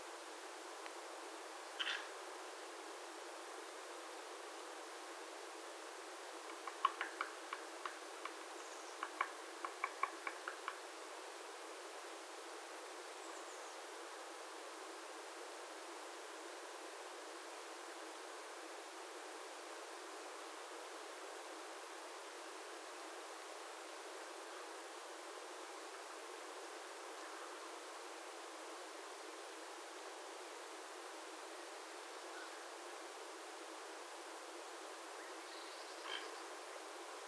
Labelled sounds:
Eurasian Jay (Garrulus glandarius)
- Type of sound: call, subsong
- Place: Bobingen / Schwettinger -in Bayern, Germany
- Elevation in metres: 516
- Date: 2018-09-06